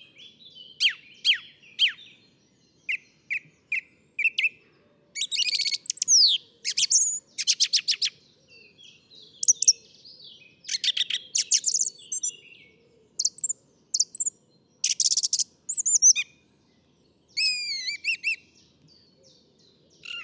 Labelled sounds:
Song Thrush (Turdus philomelos)
- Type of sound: song